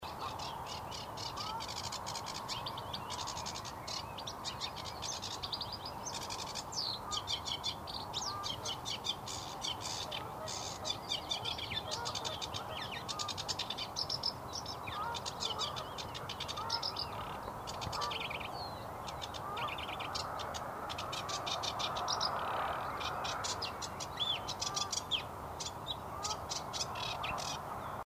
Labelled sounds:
Sedge Warbler (Acrocephalus schoenobaenus)
- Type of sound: song
- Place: Arcot Pond, Northumberland, United Kingdom
- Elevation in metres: 64
- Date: 2011-04-20 08:00